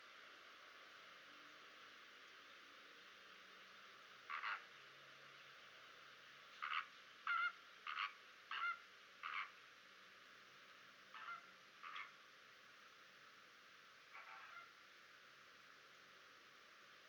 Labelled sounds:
Greater Flamingo (Phoenicopterus roseus)
- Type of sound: nocturnal flight call
- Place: Garraf (near Vilanova i la Geltrú), Barcelona, Catalunya, Spain
- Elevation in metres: 20
- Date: 2020-03-15 00:30